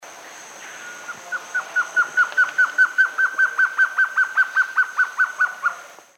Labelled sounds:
Guianan Trogon (Trogon violaceus)
- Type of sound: Song
- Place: Rio Caurés, AM, Brazil
- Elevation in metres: 21
- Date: 2002-09-30 16:15
- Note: Terra firme forest. Not seen. Not 100% certain of ID